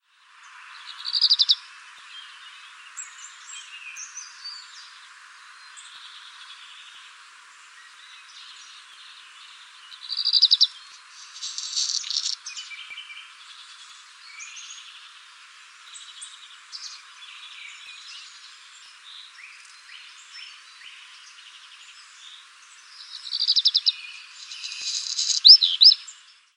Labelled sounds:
Black Redstart (Phoenicurus ochruros)
- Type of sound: song
- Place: Corenc, France
- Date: 2012-06-15 6:31